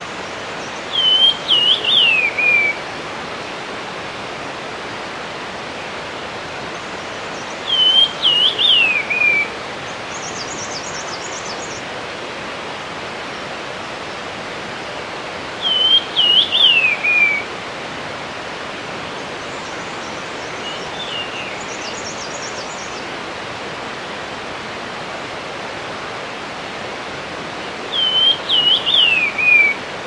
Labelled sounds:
Black-faced Laughingthrush (Trochalopteron affine)
- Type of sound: song
- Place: Lulang, Xizang, China
- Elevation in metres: 2900
- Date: 2014-07-15 08:30